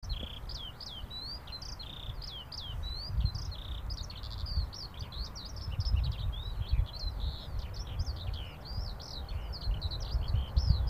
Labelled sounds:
Eurasian Skylark (Alauda arvensis)
- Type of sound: song
- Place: Le Landeron, Neuchâtel, Canton of Neuchâtel, Switzerland
- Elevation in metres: 440
- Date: 2013-04-05 10:00